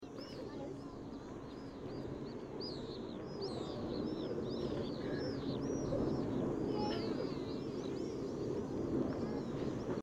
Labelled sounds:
Pallid Swift (Apus pallidus)
- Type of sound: call
- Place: Marina Alta (near Xàbia), Alicante, Comunidad Valenciana, Spain
- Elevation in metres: 160
- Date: 2018-08-22 20:30